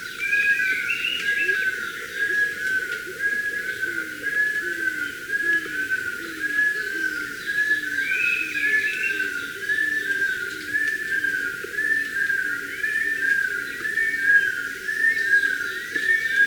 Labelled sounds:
Barred Long-tailed Cuckoo (Cercococcyx montanus)
- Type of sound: song